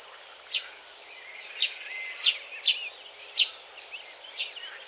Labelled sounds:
Eurasian Tree Sparrow (Passer montanus)
- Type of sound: call
- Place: Wartburgkreis (near Werra-Suhl-Tal), Kassel, Thüringen, Germany
- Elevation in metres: 220
- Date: 2022-06-01 11:30